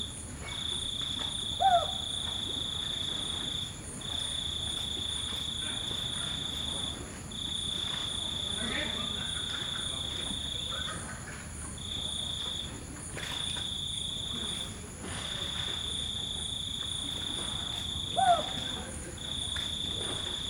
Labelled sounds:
Collared Scops Owl (Otus lettia)
- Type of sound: song
- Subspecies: lettia
- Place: Kep Seaside Guesthouse, Cambodia
- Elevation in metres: 0
- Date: 2012-12-10 21:54